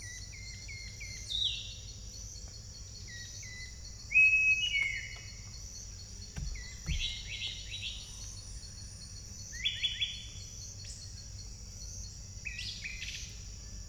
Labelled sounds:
Lawrence's Thrush (Turdus lawrencii)
- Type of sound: song